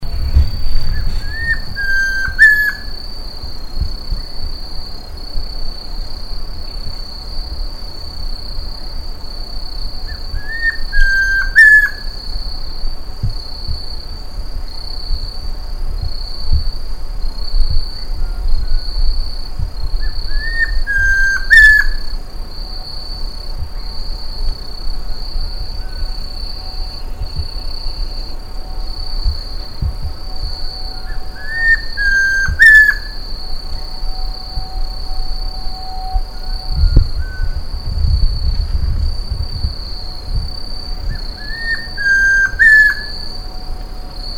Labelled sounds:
Chestnut-crowned Antpitta (Grallaria ruficapilla)
- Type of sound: song
- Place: Municipio El Calvario (Meta), Colombia
- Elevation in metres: 2100
- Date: 2012-03-03 09:22